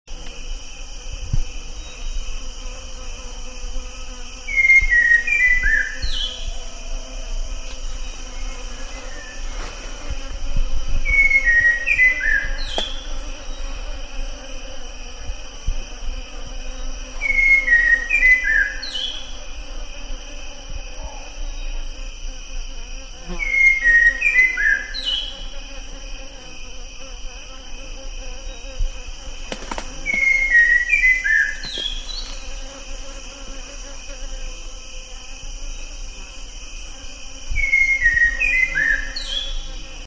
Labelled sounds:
Crossley's Ground Thrush (Geokichla crossleyi)
- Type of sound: song
- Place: mount kupé, max's trail, Cameroon
- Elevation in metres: 1700
- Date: 2009-03-09